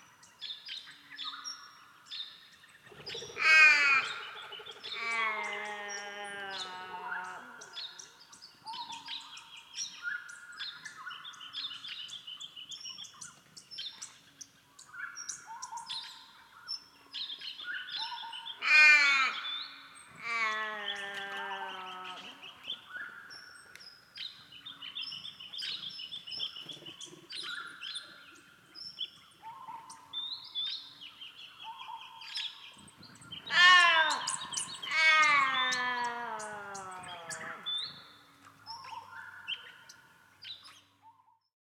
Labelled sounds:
Australian Raven (Corvus coronoides)
- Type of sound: call